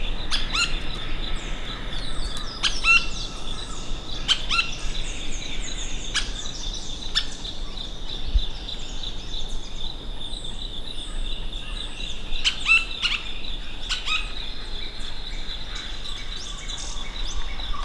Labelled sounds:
White-eyed Foliage-gleaner (Automolus leucophthalmus)
- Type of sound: call
- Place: Bandeira, Minas Gerais, Brazil
- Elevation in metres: 400
- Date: 2016-07-30 06:30